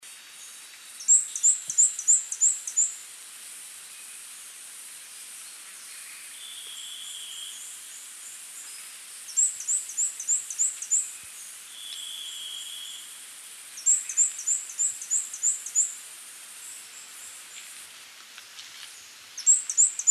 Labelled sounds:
White-chinned Sapphire (Chlorestes cyanus)
- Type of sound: song
- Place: Serra do Quengo, Usina Frei Caneca, Jaqueira, Pernambuco, Brazil
- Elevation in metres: 710
- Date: 2003-09-29 12:15
- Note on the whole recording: DCB 456-24